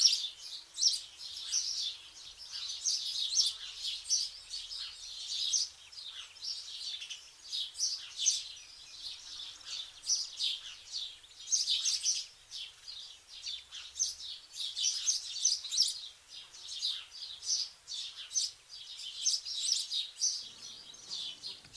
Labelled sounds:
House Sparrow (Passer domesticus)